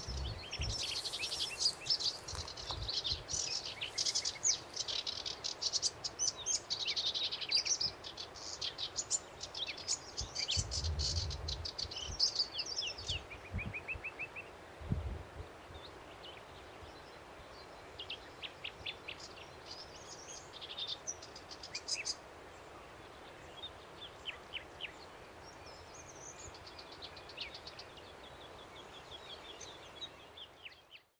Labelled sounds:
Sedge Warbler (Acrocephalus schoenobaenus)
- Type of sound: song